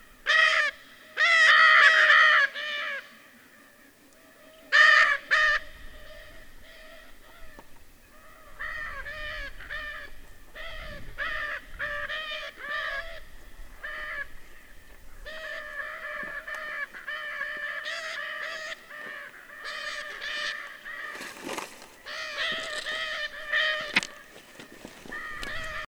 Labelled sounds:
Lear's Macaw (Anodorhynchus leari)
- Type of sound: call